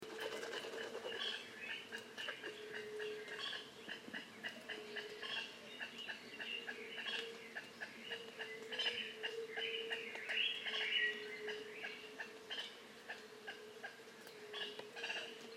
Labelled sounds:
Pale-billed Woodpecker (Campephilus guatemalensis)
- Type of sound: call, drumming
- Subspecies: nelsoni
- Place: Cañón Cieneguilla, Alamos, Sonora, MX, Mexico
- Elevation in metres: 400
- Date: 2019-07-25 06:29
- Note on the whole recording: very distant, not seen; documents presence near northern end of range; calls at start, interval altered at 0:27, then widely-spaced drums and calls